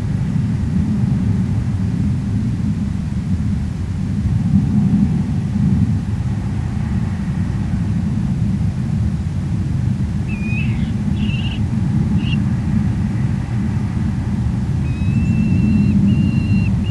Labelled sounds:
Peregrine Falcon (Falco peregrinus)
- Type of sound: flight call